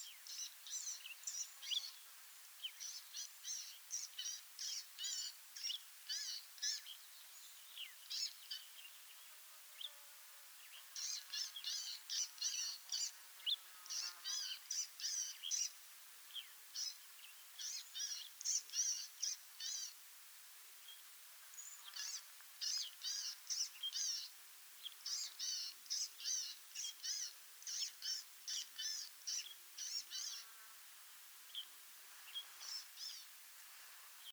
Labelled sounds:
Blue-grey Gnatcatcher (Polioptila caerulea)